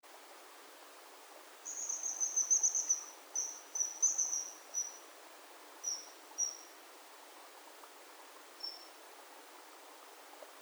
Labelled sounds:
Common Kingfisher (Alcedo atthis)
- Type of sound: flight call
- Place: Bobingen / Schwettinger -in Bayern, Germany
- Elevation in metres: 516
- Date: 2018-11-09